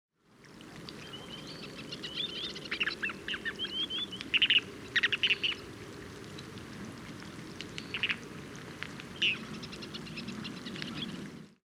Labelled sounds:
Ruddy Turnstone (Arenaria interpres)
- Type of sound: call
- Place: Omaha beach, Ishigaki-jima, Japan
- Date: 2015-05-26 15:30